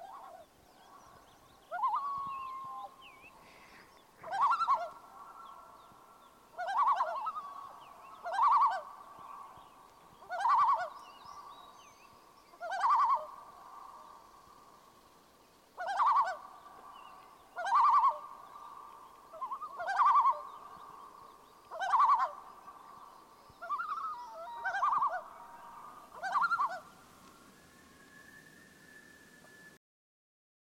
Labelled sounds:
Common Loon (Gavia immer)
- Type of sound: duet